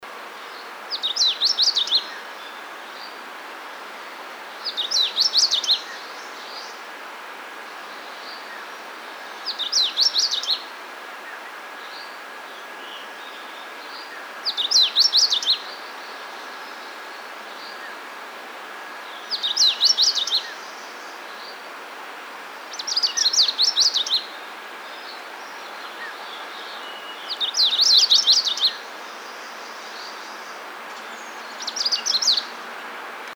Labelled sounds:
Long-tailed Rosefinch (Carpodacus sibiricus)
- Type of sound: song
- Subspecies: henrici
- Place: Garze, Sichuan, China
- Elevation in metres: 1900
- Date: 2014-06-06 09:17